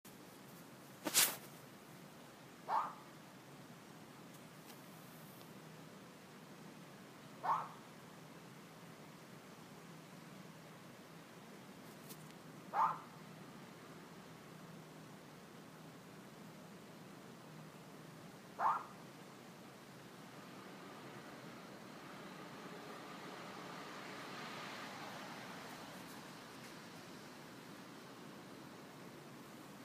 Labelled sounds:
Indian Scops Owl (Otus bakkamoena)
- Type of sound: call
- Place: Bangalore, Bangalore Urban, Karnataka, India
- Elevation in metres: 950
- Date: 2013-02-23 00:00
- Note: Recording was not modified. Recorded at 12 midnight. Sounds came from a Breadfruit tree and Wax apple tree. The bird was at a 1st floor of a building height in the tree. Bird hasn't been spotted till today. Bird would sense my movements and stop its call even in the darkness